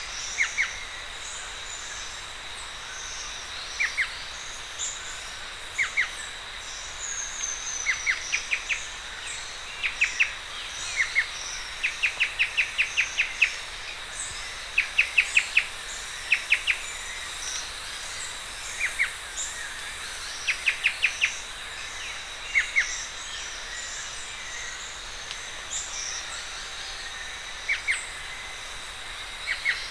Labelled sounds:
Rufous-margined Antwren (Herpsilochmus rufimarginatus)
- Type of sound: call
- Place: Boa Nova humid area, Bahia, Brazil
- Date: 2004-02-06 09:00
- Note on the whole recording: ID certainty 90%. (Archiv. tape 309 side A track 13 seq. B)